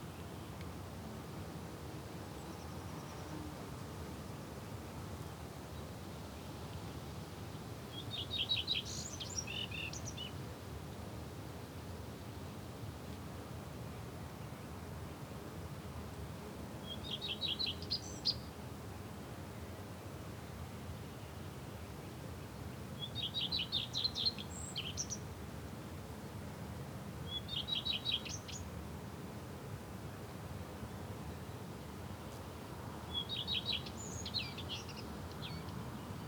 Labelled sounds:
Common Redstart (Phoenicurus phoenicurus)
- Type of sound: song